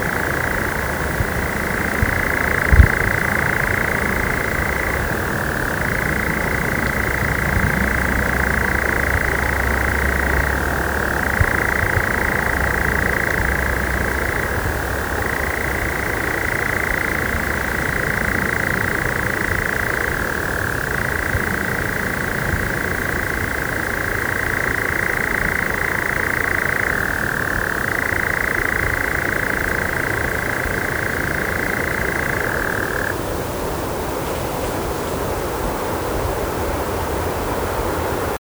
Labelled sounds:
European Nightjar (Caprimulgus europaeus)
- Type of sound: song